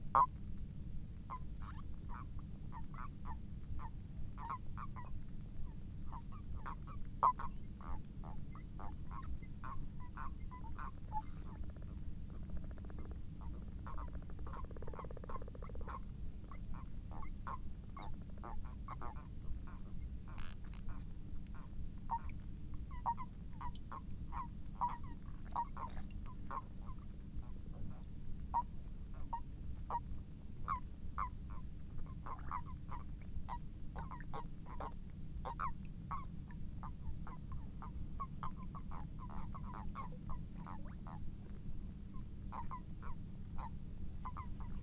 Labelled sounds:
Common Toad (Bufo bufo)
- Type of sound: advertisement call